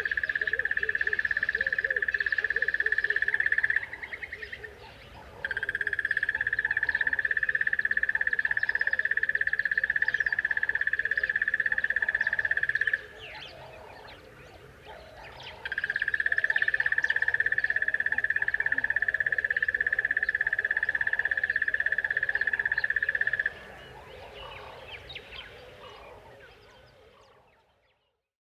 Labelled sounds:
Crested Barbet (Trachyphonus vaillantii)
- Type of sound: song